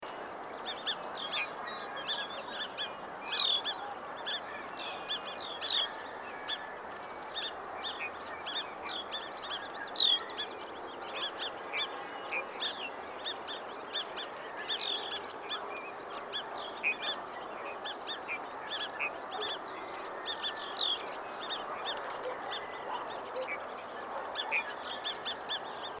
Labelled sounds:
Striped Sparrow (Oriturus superciliosus)
- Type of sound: call
- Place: Laguna Chiconahuapan, Mexico
- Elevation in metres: 2600
- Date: 2015-03-15 08:08
- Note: Probably same bird as XC255730, XC255732. One of a pair calling from fairly dense high (reed?) vegetation in marshlands